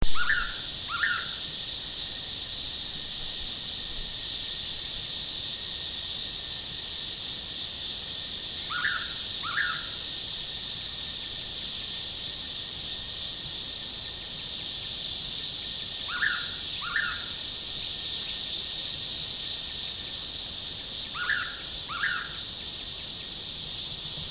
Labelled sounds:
Blue-winged Pitta (Pitta moluccensis)
- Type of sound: call
- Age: adult
- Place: Dawei (near Bokpyin), Dawei, Tanintharyi Region, Myanmar
- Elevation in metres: 60
- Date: 2014-06-11 10:00